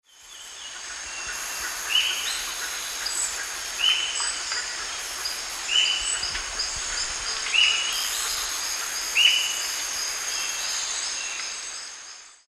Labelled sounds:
Squirrel Cuckoo (Piaya cayana)
- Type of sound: song
- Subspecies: nigricrissa
- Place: Esmeraldas: Playa de Oro, village and vicinity, Río Santiago, Ecuador
- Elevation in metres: 260
- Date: 1997-05-07